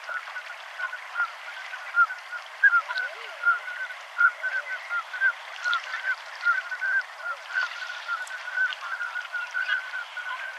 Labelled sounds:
Common Scoter (Melanitta nigra)